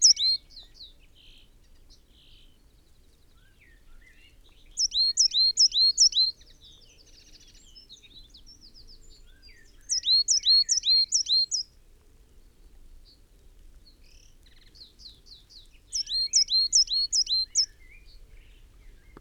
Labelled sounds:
Coal Tit (Periparus ater)